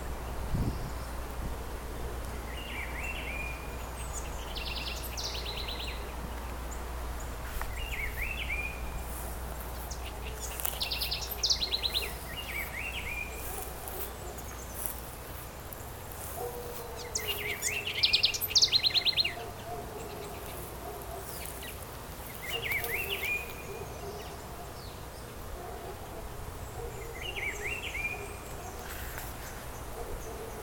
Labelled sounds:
House Wren (Troglodytes aedon)
- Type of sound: song